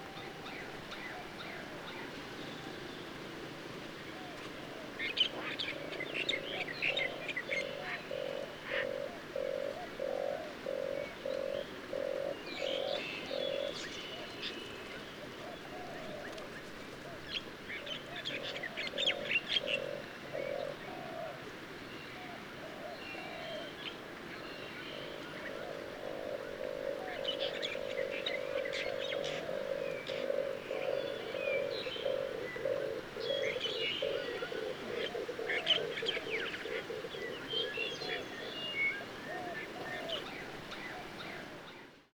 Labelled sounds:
Red Collared Dove (Streptopelia tranquebarica)
- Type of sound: song
- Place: Tmat Boey, Preah Vihear Province, Cambodia
- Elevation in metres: 70
- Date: 2012-12-27 15:12